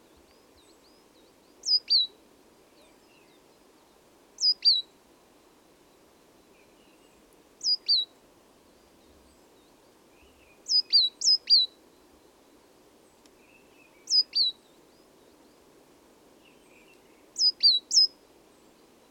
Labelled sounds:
Coal Tit (Periparus ater)
- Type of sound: call